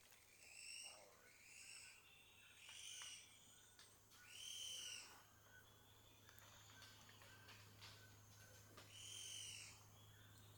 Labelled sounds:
Snethlage's Tody-Tyrant (Hemitriccus minor)
- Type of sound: song
- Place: Anavilhanas Archipelago, Amazonas, Brazil
- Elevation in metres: 10
- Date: 2020-12-26 09:00